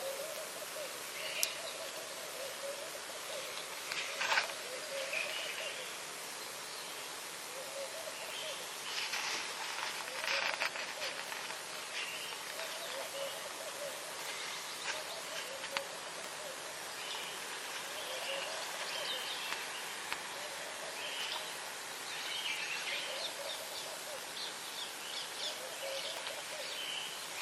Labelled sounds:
Laughing Dove (Spilopelia senegalensis)
- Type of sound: song
- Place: Herzliya Pituach, Israel
- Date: 2011-04-18 7:30